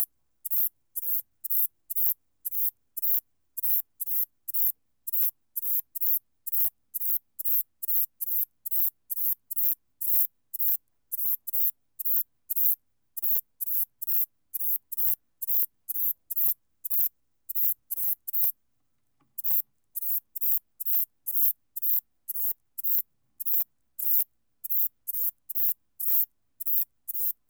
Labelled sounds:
Ephippiger diurnus
- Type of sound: calling song